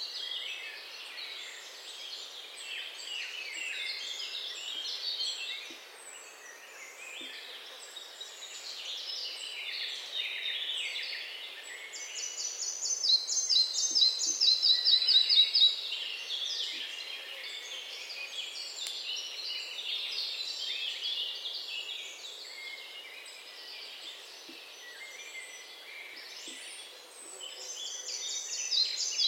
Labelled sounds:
Red-breasted Flycatcher (Ficedula parva)